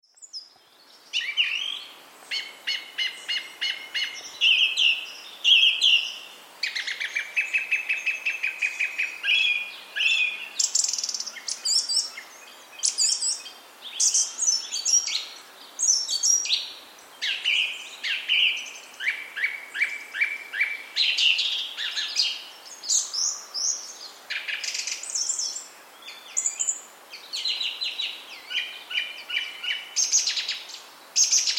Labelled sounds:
Song Thrush (Turdus philomelos)
- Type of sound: song
- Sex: male
- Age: adult
- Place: Ons, Brión, A Coruña, Galicia, Spain
- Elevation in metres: 200
- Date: 2021-02-28 12:30
- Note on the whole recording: HPF 500, Normaliz. -3dB